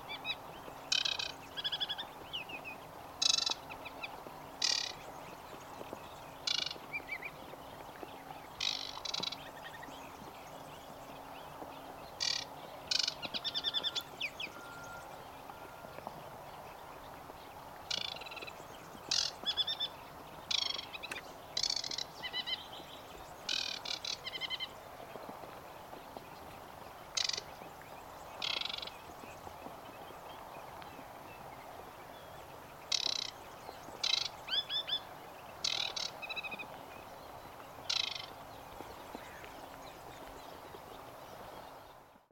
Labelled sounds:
Aquatic Warbler (Acrocephalus paludicola)
- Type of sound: song